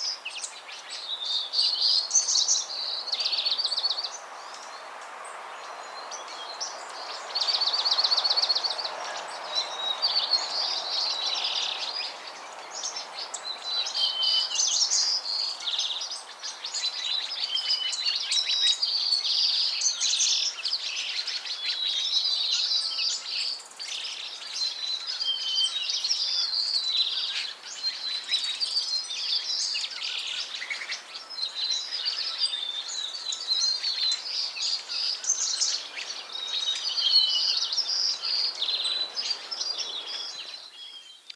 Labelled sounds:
White-crowned Sparrow (Zonotrichia leucophrys)
- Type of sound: song